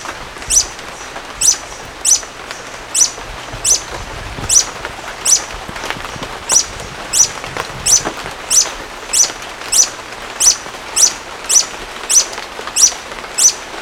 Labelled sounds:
Long-billed Hermit (Phaethornis longirostris)